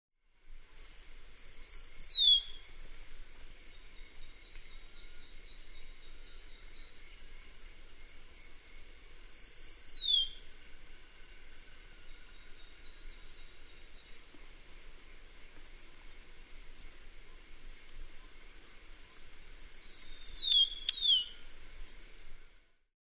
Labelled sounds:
White-breasted Nigrita (Nigrita fusconotus)
- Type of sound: song
- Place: Atewa Range, Sagyimase, Ghana
- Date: 2022-03-11 14:30